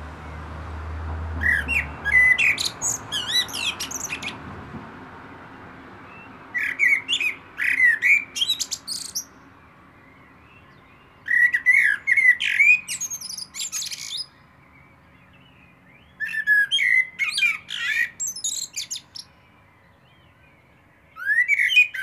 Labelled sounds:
Common Blackbird (Turdus merula)
- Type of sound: song